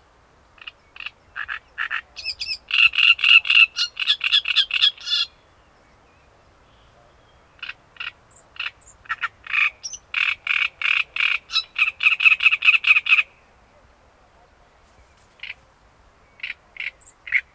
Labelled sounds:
Great Reed Warbler (Acrocephalus arundinaceus)
- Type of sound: song